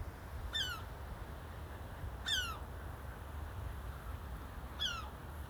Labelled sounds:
European Herring Gull (Larus argentatus)
- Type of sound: flight call
- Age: adult
- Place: Pier (near Grutness), Shetland Islands, Scotland, United Kingdom
- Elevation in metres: 0
- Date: 2024-02-05 09:00
- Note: Calls from adult in flight near breeding area